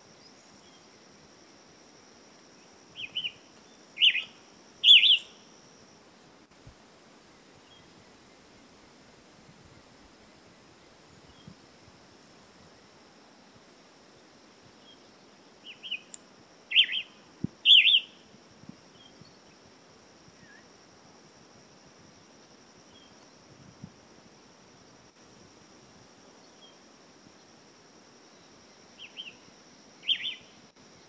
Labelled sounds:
Flame-colored Tanager (Piranga bidentata)
- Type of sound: song